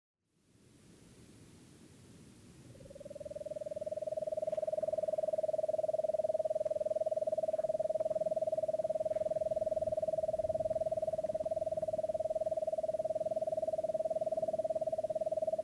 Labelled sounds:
Lesser Nighthawk (Chordeiles acutipennis)
- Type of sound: song
- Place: Dugout Wells, Big Bend NP, Brewster Co, Texas, United States
- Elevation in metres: 1100
- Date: 2011-06-20 21:45